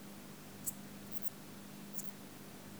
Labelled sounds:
Incertana incerta
- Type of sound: calling song
- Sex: male
- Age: adult
- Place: Evritania, Tauropos-Tal west. Karpenision, Greece
- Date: 1981-09-02
- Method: studio recording
- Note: Filename: inin8106_250.wav; light: position-detection lamp; tape no.: R81-6; singt in 10*10*10cm Plastikkaefig, oben offen; Mikroentfernung 12 cm